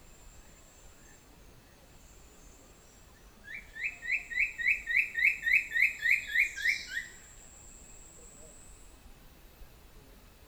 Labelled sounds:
Cocoa Woodcreeper (Xiphorhynchus susurrans)
- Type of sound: song